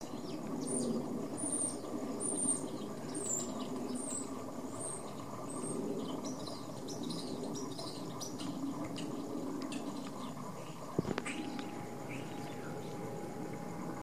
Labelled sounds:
Common Starling (Sturnus vulgaris)
- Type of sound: call
- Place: Phoenix, Maricopa County, Arizona, United States
- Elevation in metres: 340
- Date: 2014-08-20 16:49